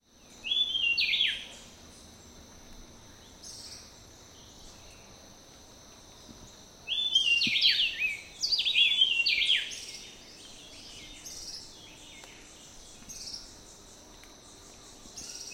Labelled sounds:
Rufous-breasted Wren (Pheugopedius rutilus)
- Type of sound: song
- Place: Road to Carra Iguana, El Valle de Antón, Antón, Provincia de Coclé, Panama
- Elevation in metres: 650
- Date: 2018-07-12 07:00
- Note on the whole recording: Seen well as singing to playback